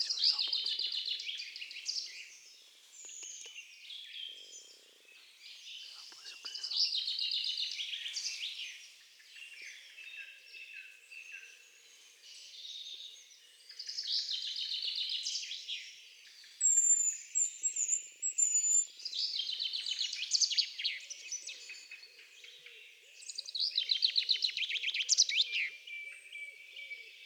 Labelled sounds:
Hazel Grouse (Tetrastes bonasia)
- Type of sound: song